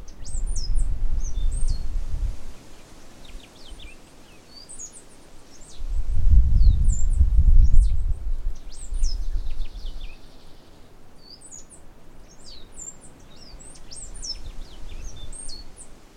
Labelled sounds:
Grey-browed Brushfinch (Arremon assimilis)